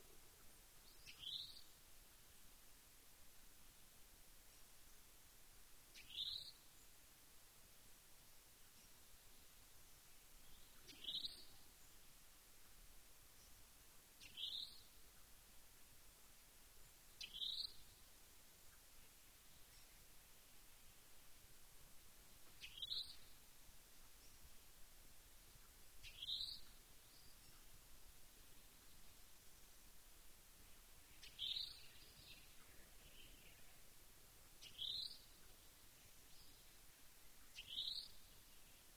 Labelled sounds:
Spotted Towhee (Pipilo maculatus)
- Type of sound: call